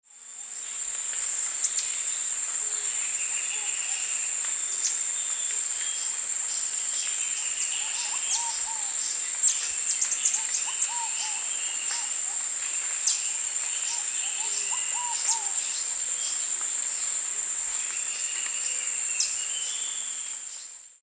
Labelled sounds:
Blue-whiskered Tanager (Tangara johannae)
- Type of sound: call
- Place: Esmeraldas: Playa de Oro, village and vicinity, Río Santiago, Ecuador
- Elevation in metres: 60
- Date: 1997-11-22
- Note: Moore et al. 2013: Bird Sounds of Ecuador DVD Foraging family group